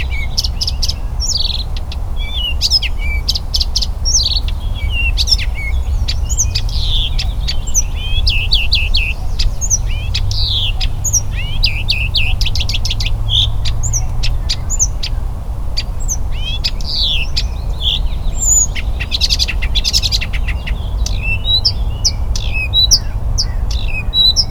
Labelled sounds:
Blyth's Reed Warbler (Acrocephalus dumetorum)
- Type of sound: song